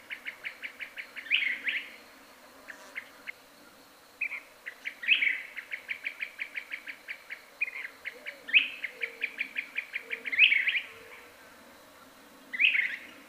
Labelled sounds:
Brown-crested Flycatcher (Myiarchus tyrannulus)
- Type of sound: call